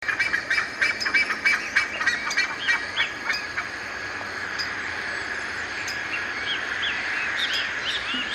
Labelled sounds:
Buff-necked Ibis (Theristicus caudatus)
- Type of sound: call B
- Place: Brazil Itatiba, SP, Brazil
- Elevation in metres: 750
- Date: 2011-10-27 19:21